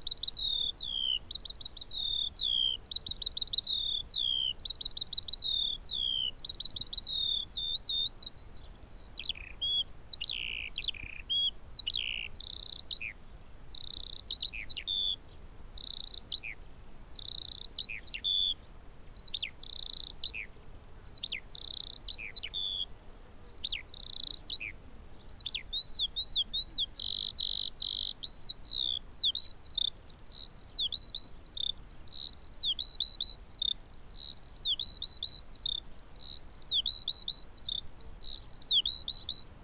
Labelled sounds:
Eurasian Skylark (Alauda arvensis)
- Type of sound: song